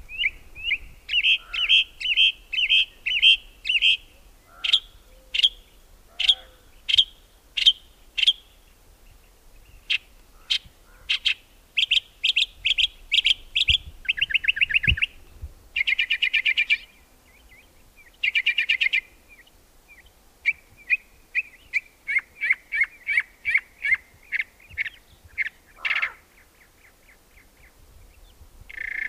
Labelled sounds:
Northern Mockingbird (Mimus polyglottos)
- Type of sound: song